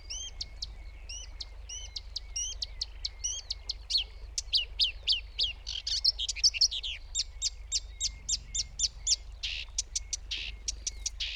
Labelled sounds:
Marsh Warbler (Acrocephalus palustris)
- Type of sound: song